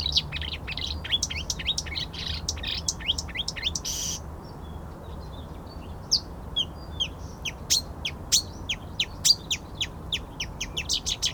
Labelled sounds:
Marsh Warbler (Acrocephalus palustris)
- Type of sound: song